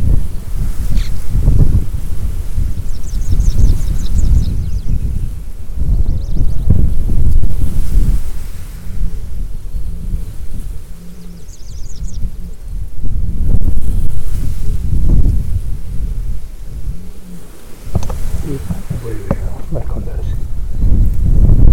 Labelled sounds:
Greater Yellow Finch (Sicalis auriventris)
- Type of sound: song